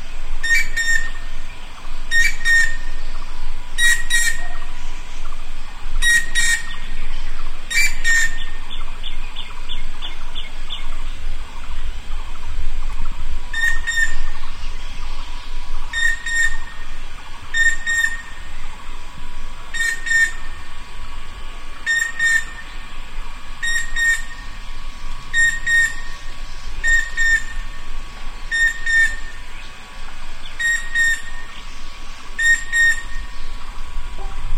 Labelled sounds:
Chestnut-winged Cuckoo (Clamator coromandus)
- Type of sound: song